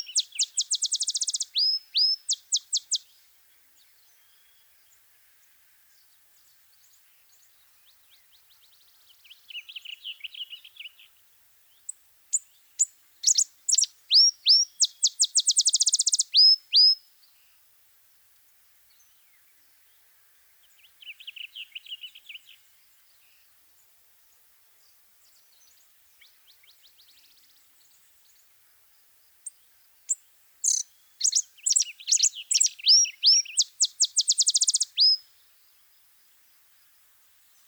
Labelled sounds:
Botteri's Sparrow (Peucaea botterii)